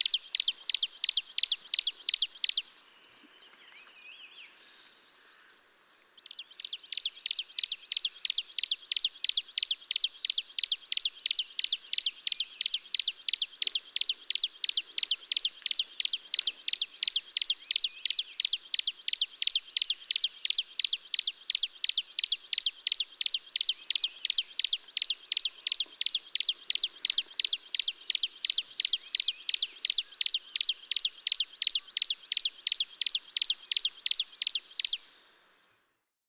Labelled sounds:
Chinese Leaf Warbler (Phylloscopus yunnanensis)